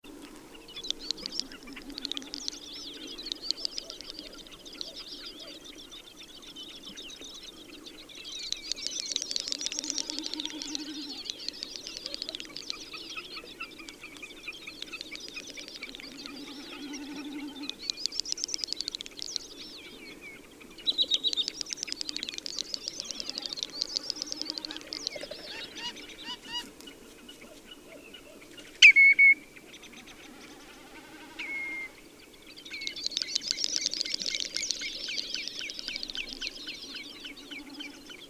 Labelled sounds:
Great Snipe (Gallinago media)
- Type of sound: song
- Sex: male
- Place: podlaskie, Poland
- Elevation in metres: 140
- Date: 2016-05-26 21:00
- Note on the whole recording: ~18 birds